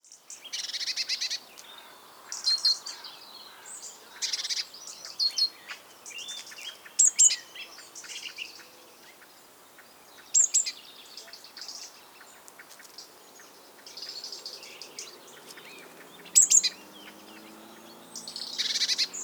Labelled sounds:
Great Tit (Parus major)
- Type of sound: alarm call
- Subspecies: major
- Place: Cordes-sur-Ciel, Tarn, Occitanie, France
- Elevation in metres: 180
- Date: 2016-10-09 11:50
- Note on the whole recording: Same bird as XC350935, reacting to my pishing. Some Blue Tit (Cyanistes caeruleus)-like calls. High-pass filtered (1000Hz, 6dB)